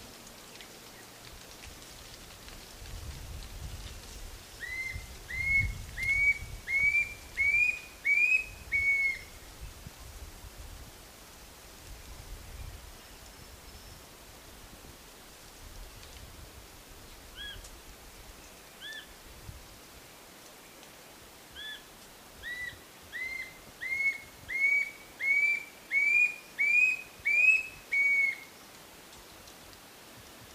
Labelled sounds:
Grey-hooded Attila (Attila rufus)
- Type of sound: song